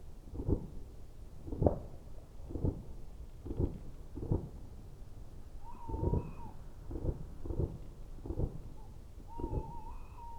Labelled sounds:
Tawny Owl (Strix aluco)
- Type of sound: call